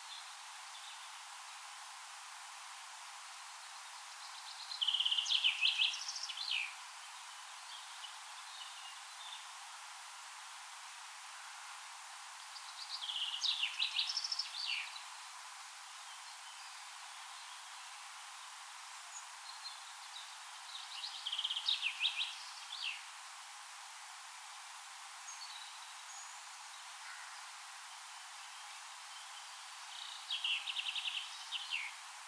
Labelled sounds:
Common Chaffinch (Fringilla coelebs)
- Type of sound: song